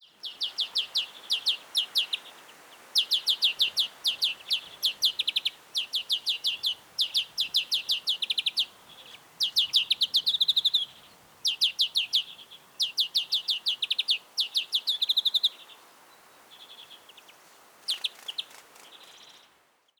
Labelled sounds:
European Greenfinch (Chloris chloris)
- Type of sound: call, song
- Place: Souel, Tarn, Occitanie, France
- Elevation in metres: 300
- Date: 2017-03-26 19:35